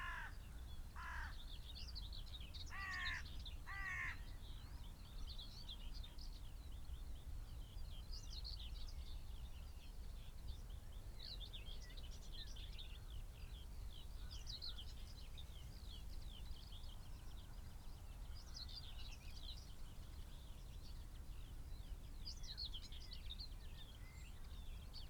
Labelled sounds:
Common Whitethroat (Curruca communis)
- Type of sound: song